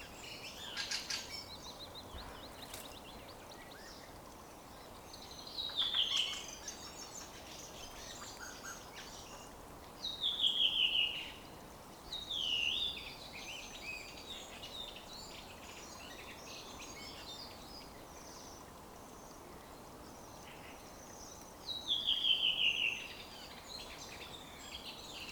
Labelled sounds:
Redwing (Turdus iliacus)
- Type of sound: song